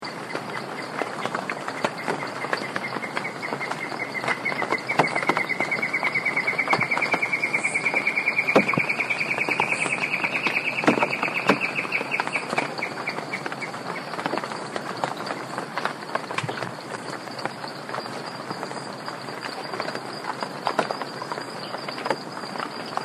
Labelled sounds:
Tyrannine Woodcreeper (Dendrocincla tyrannina)
- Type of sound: song
- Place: Tokoaque, Madidi NP, La Paz, Bolivia
- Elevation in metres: 1800
- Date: 2001-12-01 5:51
- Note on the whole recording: At 2450 m